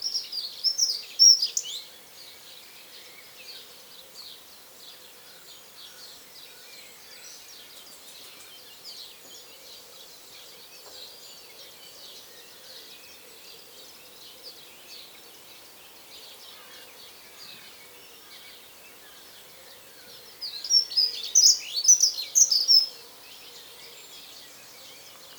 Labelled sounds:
Dunnock (Prunella modularis)
- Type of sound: song